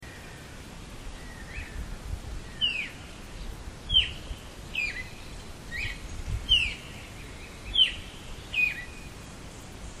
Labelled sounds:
Red-crested Cardinal (Paroaria coronata)
- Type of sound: song
- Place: Banhado do Maçarico region, Rio Grande, Rio Grande do Sul, Brazil
- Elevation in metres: 8
- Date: 2011-10-06 10:00
- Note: In small eucalyptus grove in grassland-wetland mosaic